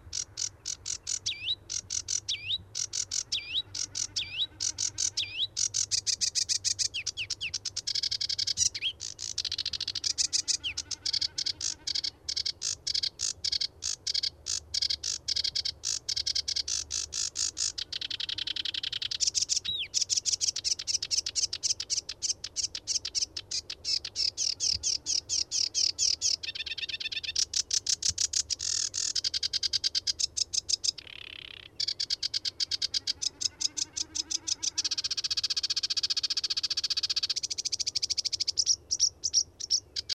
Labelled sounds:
Sedge Warbler (Acrocephalus schoenobaenus)
- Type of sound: song